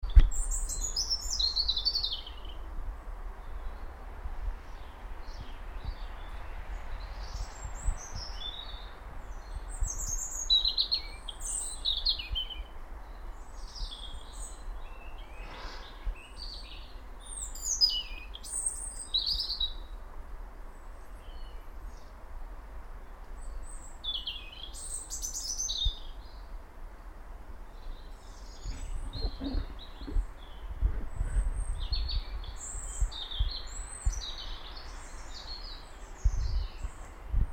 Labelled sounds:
European Robin (Erithacus rubecula)
- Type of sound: song
- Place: Geel, Antwerpen, Vlaanderen, Belgium
- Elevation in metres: 35
- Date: 2016-10-03 19:30